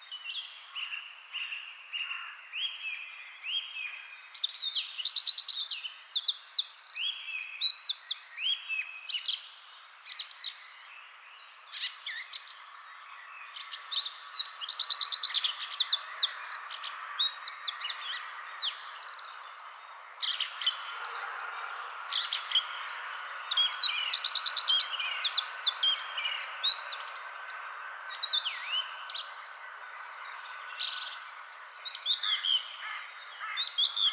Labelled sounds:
Eurasian Wren (Troglodytes troglodytes)
- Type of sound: song